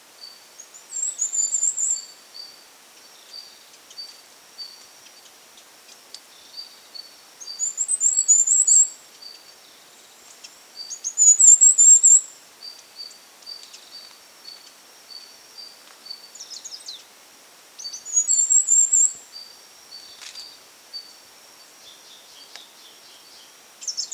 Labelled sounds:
Sunda Warbler (Phylloscopus grammiceps)